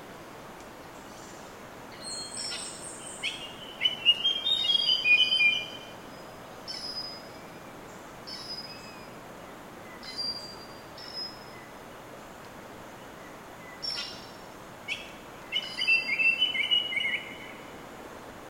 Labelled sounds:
Visayan Bulbul (Hypsipetes guimarasensis)
- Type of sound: song